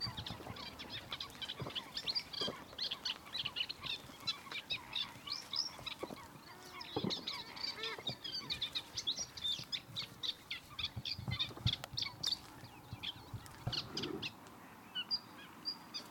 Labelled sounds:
Moustached Warbler (Acrocephalus melanopogon)
- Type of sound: song
- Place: Vauvert, Gard, Occitanie, France
- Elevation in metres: 0
- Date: 2021-02-06 09:30